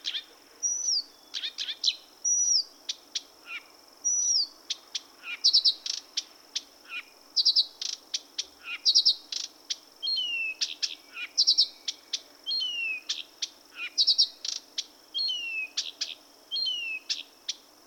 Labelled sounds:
Blyth's Reed Warbler (Acrocephalus dumetorum)